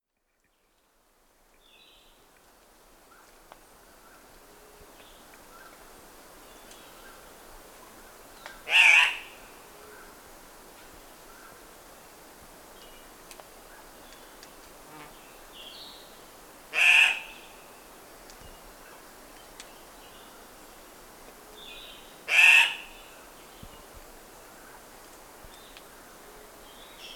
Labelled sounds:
Andean Cock-of-the-rock (Rupicola peruvianus)
- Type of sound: song
- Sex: female
- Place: Finca La Garantía, Vereda Brisas del Tonce, Chameza, Casanare, Colombia
- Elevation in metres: 1800
- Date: 2015-04-08 09:45
- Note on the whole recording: A female perched in a tree at 10m to the ground. ID accurancy: 100%. Habitat: Low montane second growth. Distance to mic: 15 m. Tascam DR-100MKII, Sennheiser ME66. Reference: 150408_0020